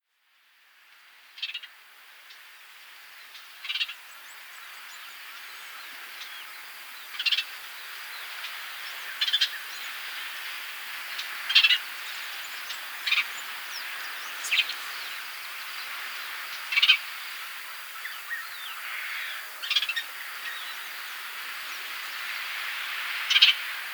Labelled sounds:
Northern Grey-headed Sparrow (Passer griseus)
- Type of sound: call
- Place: Caio, Cacheu, Guinea-Bissau
- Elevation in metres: 0
- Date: 2020-01-19 08:18